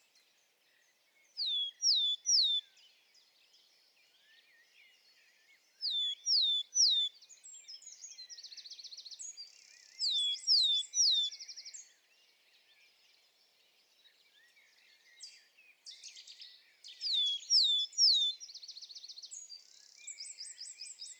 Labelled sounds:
Willow Tit (Poecile montanus)
- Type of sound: song